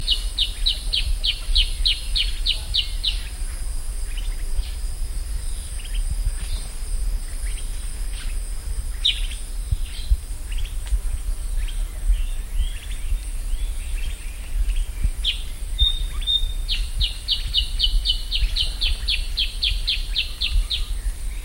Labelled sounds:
Black-headed Bulbul (Brachypodius melanocephalos)
- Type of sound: call
- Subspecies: melanocephalos
- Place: Rawa Danau, Padarincang, Serang, Banten, Indonesia
- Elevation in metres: 90
- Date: 1988-09-23 11:24